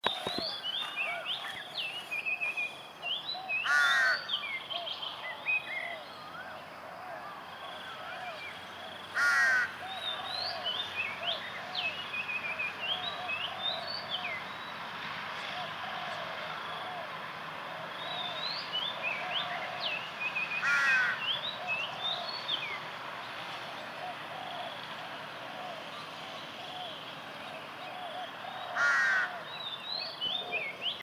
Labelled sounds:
Large-billed Crow (Corvus macrorhynchos)
- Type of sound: call
- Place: ตำบล บางม่วง, อำเภอ ตะกั่วป่า, พังงา, Thailand
- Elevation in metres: 10
- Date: 2019-02-26 07:00